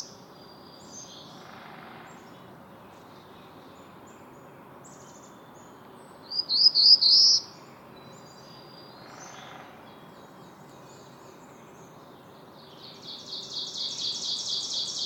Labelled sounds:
Black-throated Blue Warbler (Setophaga caerulescens)
- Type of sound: song